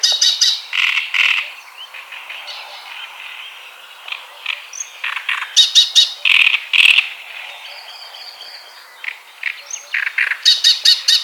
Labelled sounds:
Great Reed Warbler (Acrocephalus arundinaceus)
- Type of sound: song
- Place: Celles, Hérault, Occitanie, France
- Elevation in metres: 300
- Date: 2017-05-05 18:00